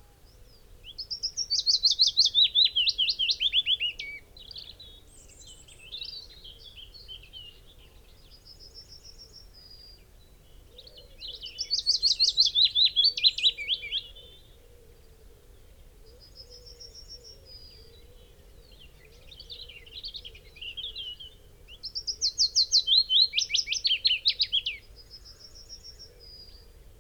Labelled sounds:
Willow Warbler (Phylloscopus trochilus)
- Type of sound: song